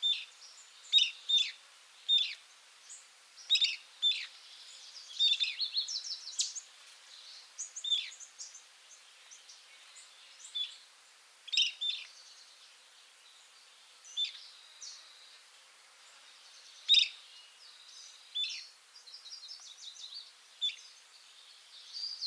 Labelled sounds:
Northern Beardless Tyrannulet (Camptostoma imberbe)
- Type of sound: call